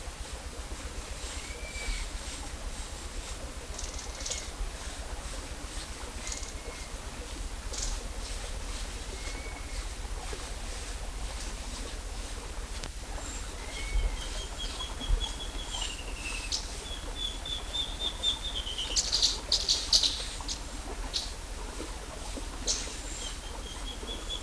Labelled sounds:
Rufous-faced Antbird (Myrmelastes rufifacies)
- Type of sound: call
- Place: Cristalino Jungle Lodge, MT, Brazil
- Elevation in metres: 240
- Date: 2004-05-18
- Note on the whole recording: Previously published on AVoCet as AV10172. Certainty: 100%. ID determined by: seen. Response to playback. GPS: Google Earth. aggressive